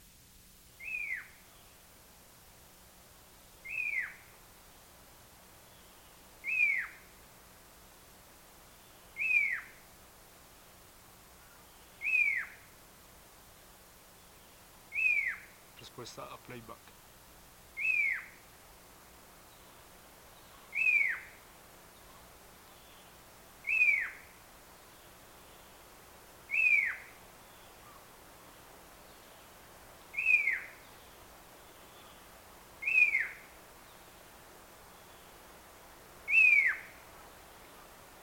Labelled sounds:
Ocellated Tapaculo (Acropternis orthonyx)
- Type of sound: flight call, song
- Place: Finca La Judea, Vereda Pedregales Alto, Génova, Quindio, Colombia
- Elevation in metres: 3300
- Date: 2009-04-11 12:25
- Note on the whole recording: OHM060B. 0233. Continuación de XC129429. Respuesta a playback de un individuo en sotobosque denso en interior de bosque. 10m de distancia del mic